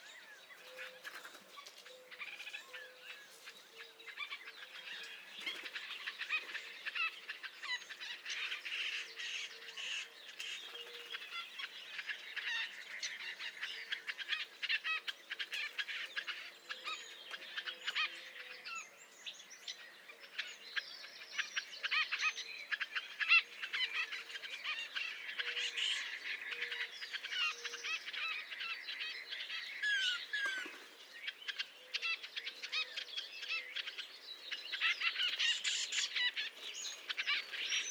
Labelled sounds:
White-breasted Nuthatch (Sitta carolinensis)